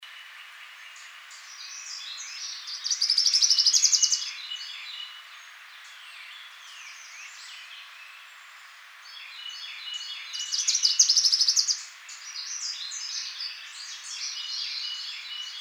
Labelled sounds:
Wilson's Warbler (Cardellina pusilla)
- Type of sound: song
- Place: W Lancaster, Lancaster Co., Pennsylvania, United States
- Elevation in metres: 130
- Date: 2012-05-07 09:50
- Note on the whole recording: Natural songs from a male (same as in XC100604) about 5-8m up in ash tree in second-growth greenspace along creek